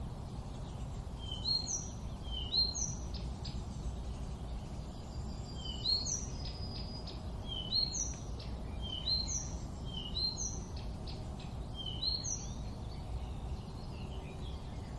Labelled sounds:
Blyth's Reed Warbler (Acrocephalus dumetorum)
- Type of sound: imitation, song, mimicry/imitation
- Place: Region Hannover (near Langenhagen), Niedersachsen, Germany
- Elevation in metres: 50
- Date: 2021-06-24 05:57